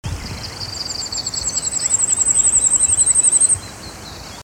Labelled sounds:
Brown-capped Whitestart (Myioborus brunniceps)
- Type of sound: A single song
- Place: Chuquisaca: km 28 on Tarabuco - Zudáñez road, Bolivia
- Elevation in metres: 2950
- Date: 1997-10-25 5:45
- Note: Not seen. Ref: NK CLXVIIB 94